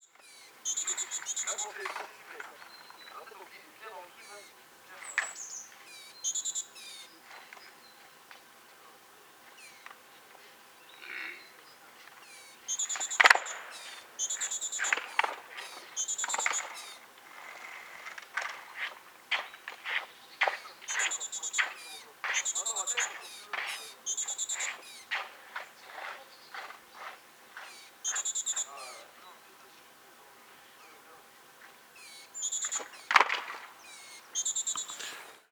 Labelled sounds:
Great Tit (Parus major)
- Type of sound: call
- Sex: male
- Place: Penne, Tarn, Occitanie, France
- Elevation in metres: 190
- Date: 2017-01-22 14:15
- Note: Interesting calls produced by a male perched high on an oak tree. High-pass filtered (2000Hz, 6dB)